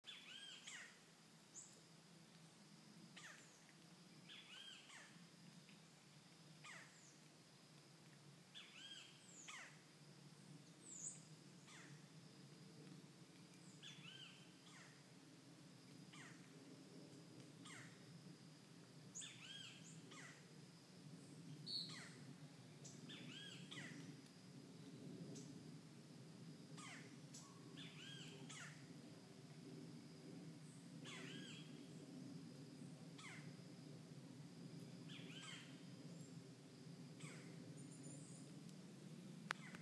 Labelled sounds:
Robust Woodpecker (Campephilus robustus)
- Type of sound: song
- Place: Juquitiba, Juquitiba, São Paulo, Brazil
- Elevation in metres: 750
- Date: 2018-04-29 09:30